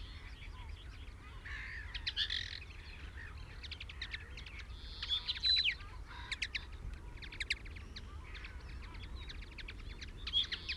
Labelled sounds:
Common Linnet (Linaria cannabina)